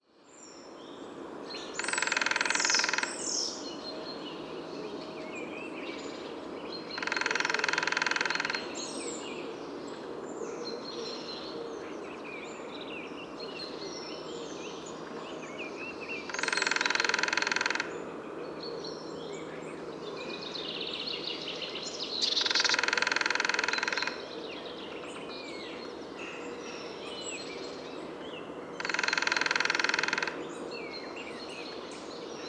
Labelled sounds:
Lesser Spotted Woodpecker (Dryobates minor)
- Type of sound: drumming
- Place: Borculo, Berkelland, Gelderland, Netherlands
- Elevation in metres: 30
- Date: 2018-03-09 08:30